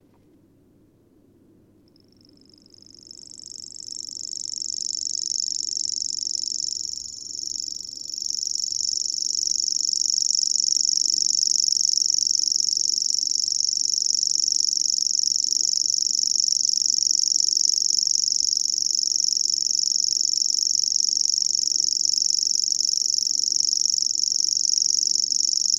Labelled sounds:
Common Grasshopper Warbler (Locustella naevia)
- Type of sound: song
- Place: Mellerud Municipality, Västra Götalands län, Sweden
- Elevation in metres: 50
- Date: 2019-07-02 23:00